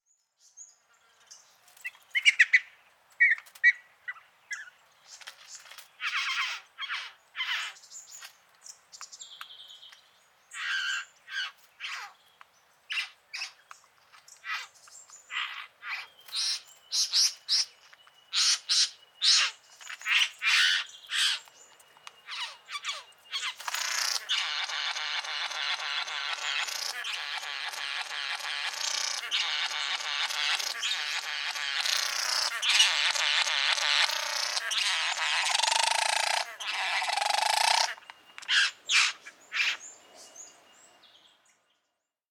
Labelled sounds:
Satin Bowerbird (Ptilonorhynchus violaceus)
- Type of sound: song
- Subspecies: violaceus
- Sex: male
- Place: Barren Grounds, New South Wales, Australia
- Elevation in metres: 600
- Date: 2013-11-24 10:30